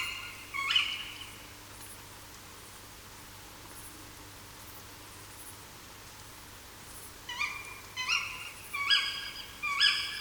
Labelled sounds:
Tawny Owl (Strix aluco)
- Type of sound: call